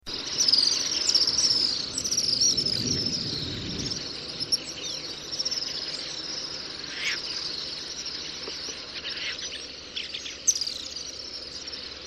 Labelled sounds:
Little Swift (Apus affinis)
- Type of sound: call, calls from a flock
- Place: Sandveld, South Africa
- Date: 2006-12-20